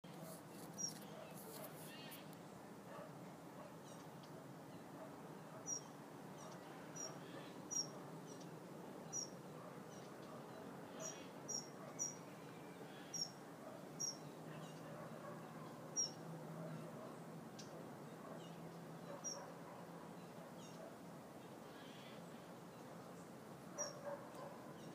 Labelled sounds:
Dunnock (Prunella modularis)
- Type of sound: call
- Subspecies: modularis
- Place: Chiavari, Città Metropolitana di Genova, Liguria, Italy
- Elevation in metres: 80
- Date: 2016-11-15 16:30
- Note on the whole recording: Bird calling from a bush